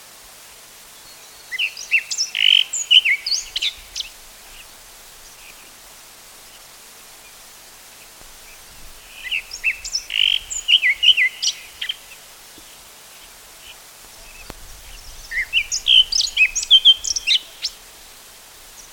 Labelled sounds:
Himalayan Thrush (Zoothera salimalii)
- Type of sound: song
- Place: Sandakhphu, Darjeeling, West Bengal, India
- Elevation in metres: 3500
- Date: 1989-05-21 08:30